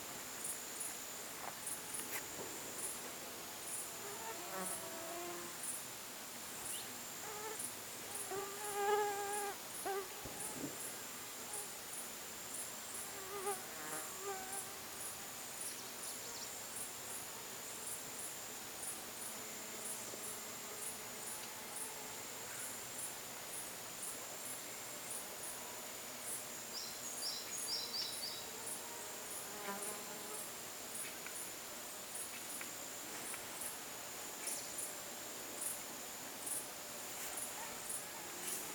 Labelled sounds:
Red-breasted Flycatcher (Ficedula parva)
- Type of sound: song